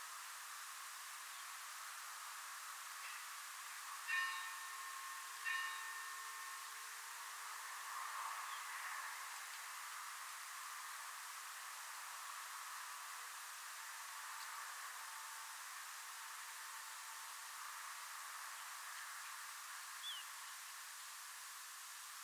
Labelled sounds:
Little Ringed Plover (Charadrius dubius)
- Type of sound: flight call
- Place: Maarn, Utrechtse Heuvelrug, Utrecht, Netherlands
- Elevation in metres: 10
- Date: 2018-06-26 02:00